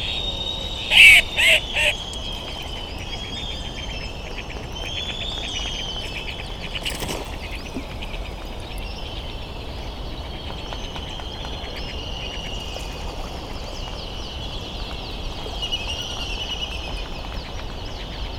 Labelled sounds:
Laysan Duck (Anas laysanensis)
- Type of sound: call